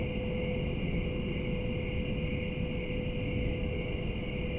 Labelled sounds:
Black-throated Blue Warbler (Setophaga caerulescens)
- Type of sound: nocturnal flight call
- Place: Cavan-Monaghan (near Millbrook), Peterborough County, Ontario, Canada
- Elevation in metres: 240
- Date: 2021-08-25 01:00